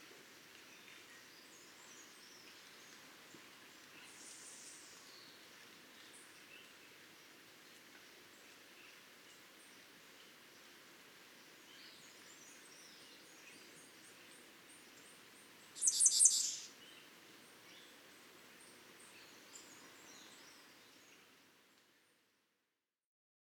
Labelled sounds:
Peg-billed Finch (Acanthidops bairdi)
- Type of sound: song